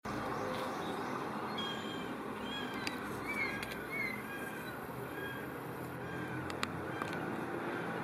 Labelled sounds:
Crested Honey Buzzard (Pernis ptilorhynchus)
- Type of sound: call
- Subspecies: orientalis
- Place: Tanah Merah (near Singapore), Singapore
- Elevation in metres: 10
- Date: 2020-05-05 09:34